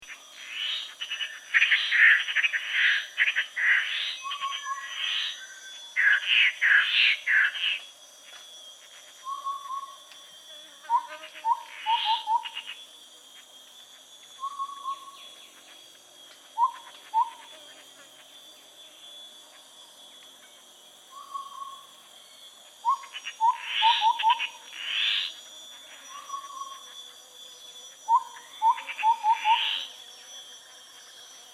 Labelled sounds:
Fluffy-backed Tit-Babbler (Macronus ptilosus)
- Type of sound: call, song
- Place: Yong trail. Taman Negara, Pahang, Malaysia
- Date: 2014-05-31 11:00